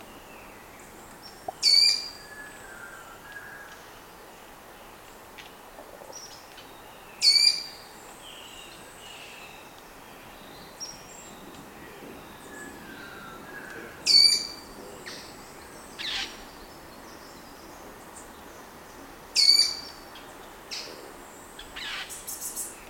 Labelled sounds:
Brown-banded Antpitta (Grallaria milleri)
- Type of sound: call
- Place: Reserva Rio Blanco, Aguas de Manizales, Manizales, Colombia
- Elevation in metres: 2500
- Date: 2016-02-03 07:30
- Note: spontaneously calling bird near feeding station